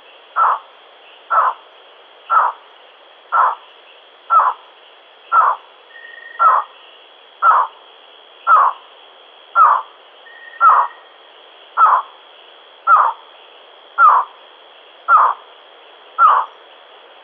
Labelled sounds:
Cebu Hawk-Owl (Ninox rumseyi)
- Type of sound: call